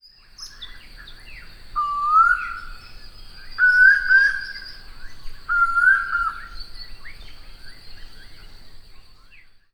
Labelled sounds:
Pacific Koel (Eudynamys orientalis)
- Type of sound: call
- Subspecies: cyanocephalus
- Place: Crystal Creek, Townsville City, Queensland, Australia
- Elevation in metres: 50
- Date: 2019-12-07 19:00